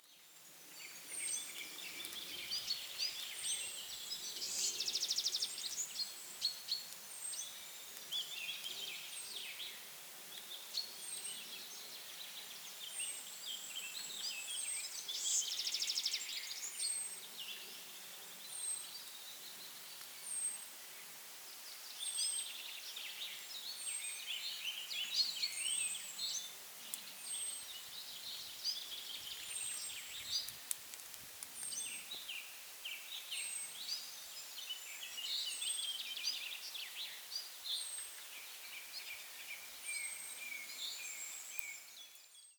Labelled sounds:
Citril Finch (Carduelis citrinella)
- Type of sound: call, song
- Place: Haut-Jura, Gex, Ain, France
- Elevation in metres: 1450
- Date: 2014-05-23 09:30